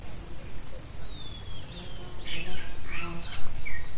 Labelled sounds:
Chestnut-crowned Becard (Pachyramphus castaneus)
- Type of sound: song
- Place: Requena: sendero a Contamanía, Peru
- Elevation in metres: 100
- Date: 2014-09-21 07:09
- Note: Song from unseen bird on degraded floodplain